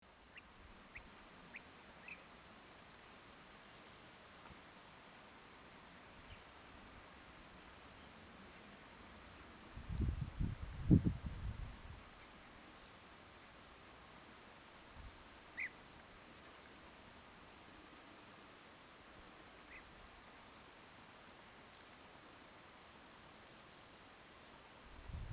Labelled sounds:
European Bee-eater (Merops apiaster)
- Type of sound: flight call
- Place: Toky, Pidvolochys'kyi district, Ternopil's'ka oblast, Ukraine
- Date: 2017-09-04 13:14